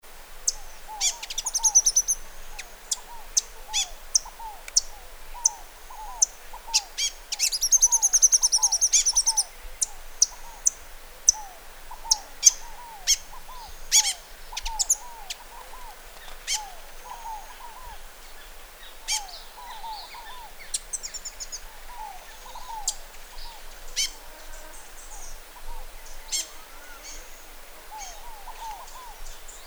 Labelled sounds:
Guira Tanager (Hemithraupis guira)
- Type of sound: canto
- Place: Área 4 - Consultoria Terracal, Guadalupe-PI, Piauí, Brazil
- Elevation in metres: 160
- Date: 2015-03-15 07:30